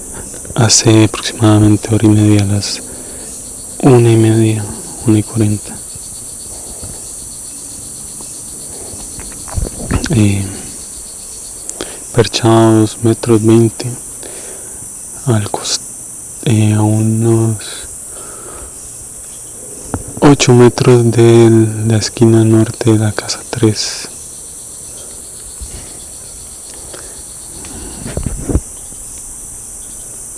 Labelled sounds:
Long-billed Hermit (Phaethornis longirostris)
- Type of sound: song